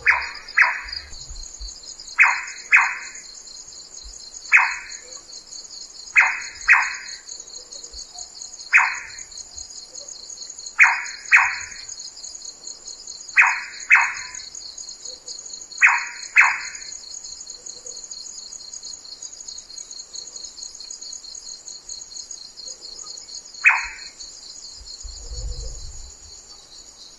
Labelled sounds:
Mees's Nightjar (Caprimulgus meesi)